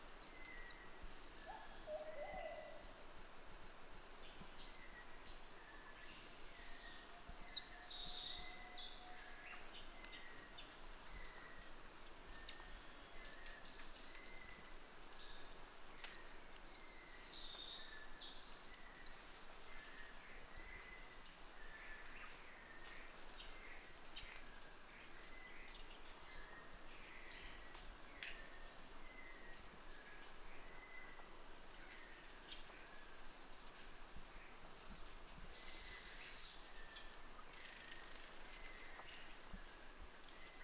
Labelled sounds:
Blue-browed Tanager (Tangara cyanotis)
- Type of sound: call